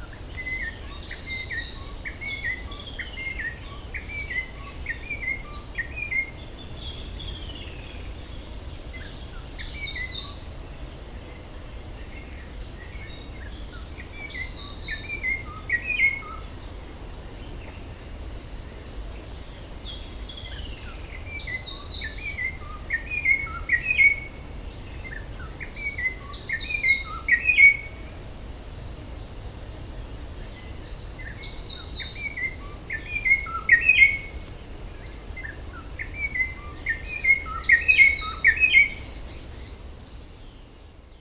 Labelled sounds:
White-browed Robin-Chat (Cossypha heuglini)
- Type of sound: song